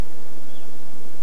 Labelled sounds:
Little Ringed Plover (Charadrius dubius)
- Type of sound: nocturnal flight call
- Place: Beaumont-lès-Valence, Drôme, Auvergne-Rhône-Alpes, France
- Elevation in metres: 150
- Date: 2020-04-08 02:09